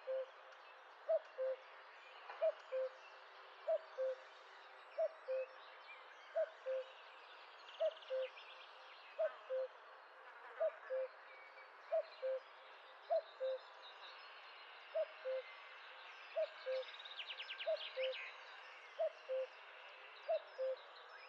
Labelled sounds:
Common Cuckoo (Cuculus canorus)
- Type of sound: song